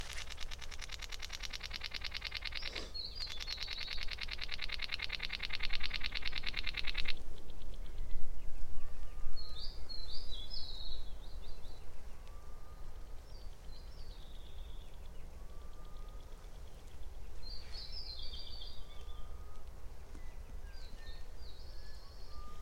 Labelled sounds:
Brown Bush Warbler (Locustella luteoventris)
- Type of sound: song
- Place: Emei Feng, Fujian, China
- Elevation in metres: 950
- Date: 2017-04-28 08:30